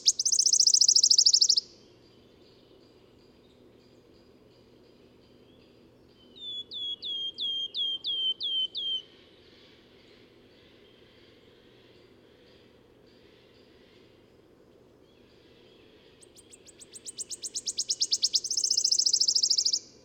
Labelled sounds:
Wood Warbler (Phylloscopus sibilatrix)
- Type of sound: song